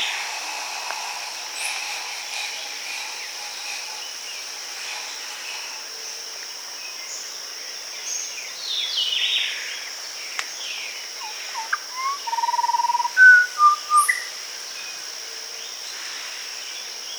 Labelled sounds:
Rufous-and-white Wren (Thryophilus rufalbus)
- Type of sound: song